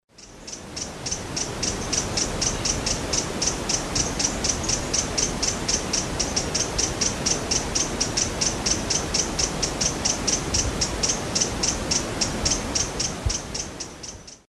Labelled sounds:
Amazilia Hummingbird (Amazilis amazilia)
- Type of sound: song
- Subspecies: dumerilii
- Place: Guayas: Cerro Blanco, Ecuador
- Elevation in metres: 300
- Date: 1998-11-04 09:50